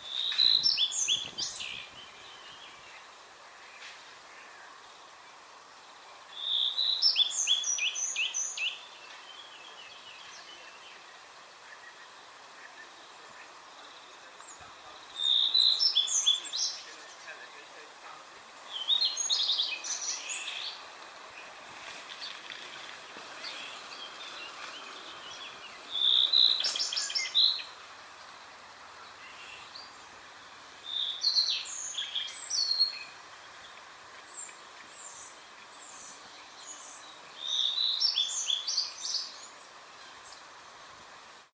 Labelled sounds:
Common Redstart (Phoenicurus phoenicurus)
- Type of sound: song